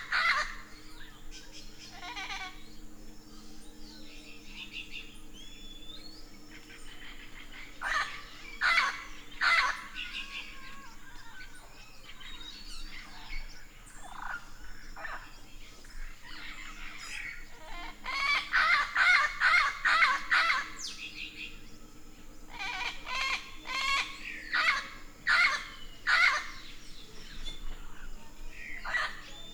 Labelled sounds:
Yellow-crowned Amazon (Amazona ochrocephala)
- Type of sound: song